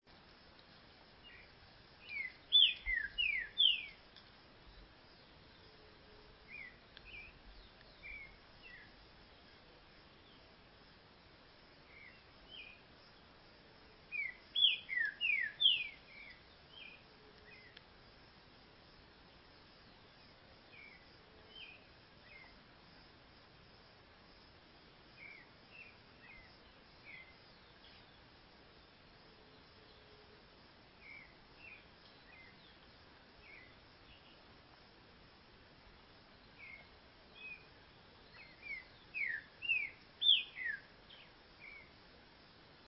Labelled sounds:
Green-winged Saltator (Saltator similis)
- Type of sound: song
- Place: Reserva Natural Privada Paraje Tres Cerros. Cerro Nazareno, Corrientes, Argentina
- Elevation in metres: 150
- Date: 2012-12-01 08:00